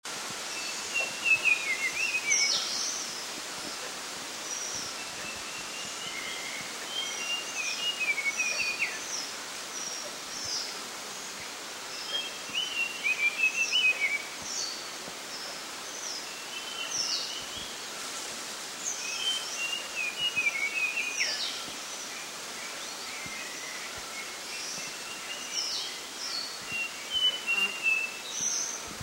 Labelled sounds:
Pale Blue Flycatcher (Cyornis unicolor)
- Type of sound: call, song
- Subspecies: unicolor
- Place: Below Bompu Camp Eagles Nest at 1200 m, India
- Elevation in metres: 1400
- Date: 2013-04-05 11:00